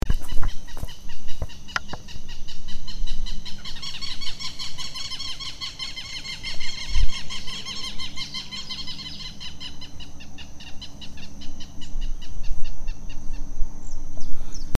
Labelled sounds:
Southern Lapwing (Vanellus chilensis)
- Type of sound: song
- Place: Quebrada la Honda, zona 1, Ibagué, Tolima, Colombia
- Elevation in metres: 850
- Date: 2017-07-21 06:53